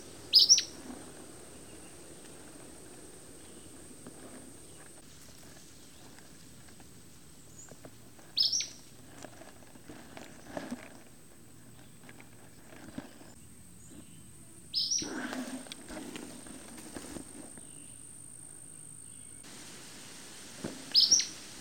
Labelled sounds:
Acadian Flycatcher (Empidonax virescens)
- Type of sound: call
- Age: adult
- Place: College Station, Brazos County, Texas, United States
- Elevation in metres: 60
- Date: 1990-05-15 08:00
- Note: Recording was made at a location on the Navasota River in Grimes, Co., Texas. Habitat was a bottom-land forest with tall trees